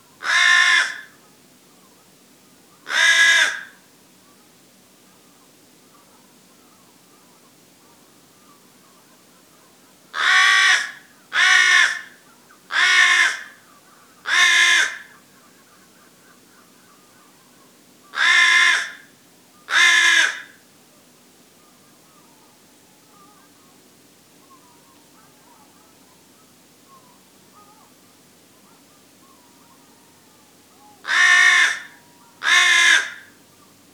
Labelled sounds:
Carrion Crow (Corvus corone)
- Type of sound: call